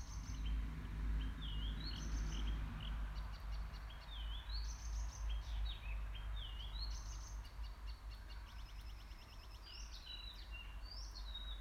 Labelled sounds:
Blyth's Reed Warbler (Acrocephalus dumetorum)
- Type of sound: song